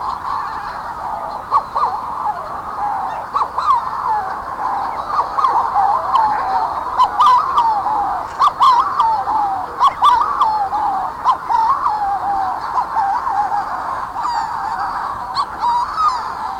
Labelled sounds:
Manx Shearwater (Puffinus puffinus)